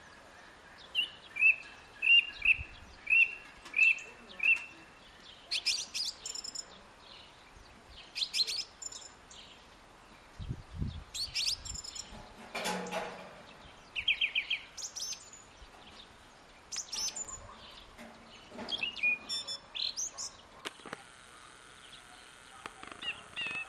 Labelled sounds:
Song Thrush (Turdus philomelos)
- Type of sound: song